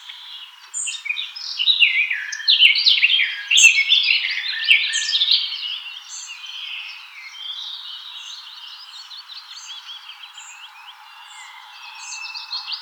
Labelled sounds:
Garden Warbler (Sylvia borin)
- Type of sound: song
- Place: Karlstad East side, Målselv, Troms og Finnmark, Norway
- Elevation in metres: 5
- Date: 2021-06-07 04:00
- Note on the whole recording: Mixpre3 II Telinga MK2 in Alder wet forest along the Målselv river